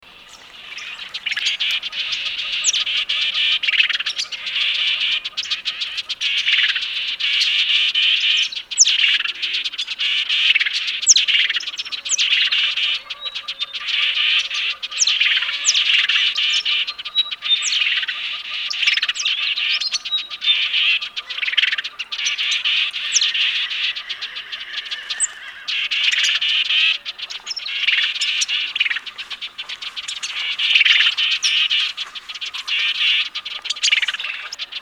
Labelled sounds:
Acacia Tit (Melaniparus thruppi)
- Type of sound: call
- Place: Sof Omar, Ethiopia
- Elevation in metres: 1200
- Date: 2015-01-01 10:45
- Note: calls from a small flock of birds responding to playback of Pearl-spotted Owlet, in disturbed but tall forest along a dry drainage